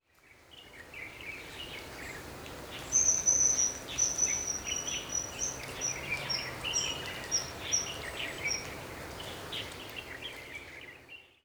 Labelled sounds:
Common Kingfisher (Alcedo atthis)
- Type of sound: call, flight call
- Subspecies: bengalensis
- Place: Haiwan Forest Park, Fengxian, Shanghai, China
- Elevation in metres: 0
- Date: 2022-11-27 12:44